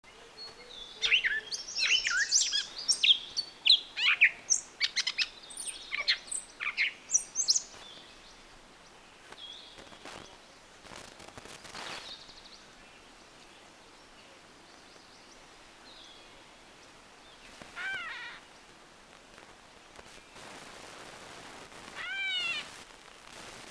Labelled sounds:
Grey Catbird (Dumetella carolinensis)
- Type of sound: mimics and meows, song
- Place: Bigelow Hollow State Park, Breakneck Pond area, Union, CT, United States
- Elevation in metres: 200
- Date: 2017-05-27 14:30
- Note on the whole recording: 3m away in Kalmia laurels at border of lake